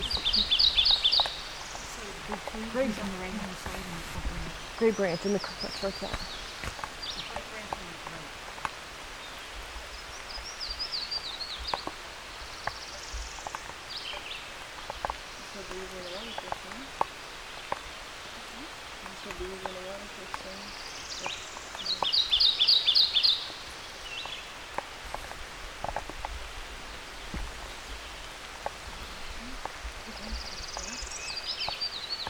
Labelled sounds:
Kentucky Warbler (Geothlypis formosa)
- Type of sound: song
- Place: Shawnee State Forest, Scioto County, Ohio, United States
- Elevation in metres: 180
- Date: 2018-05-05 08:30